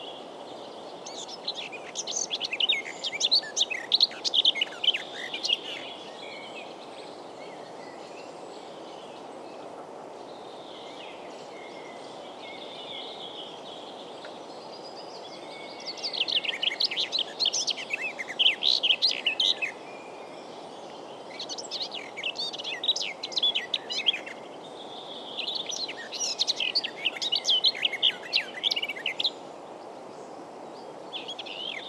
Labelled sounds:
Garden Warbler (Sylvia borin)
- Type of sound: song
- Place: Baggböle, Umeå, Västerbottens län, Sweden
- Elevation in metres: 10
- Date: 2017-06-29 08:00